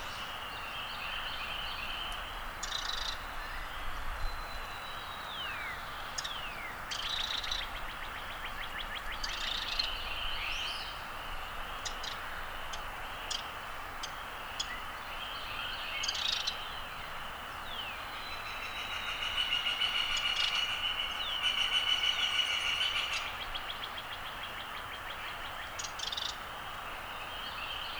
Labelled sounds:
Winter Wren (Troglodytes hiemalis)
- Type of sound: rattle